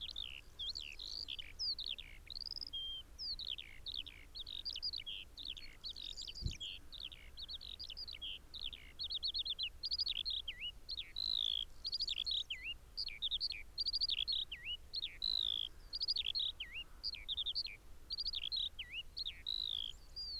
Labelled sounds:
Eurasian Skylark (Alauda arvensis)
- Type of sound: song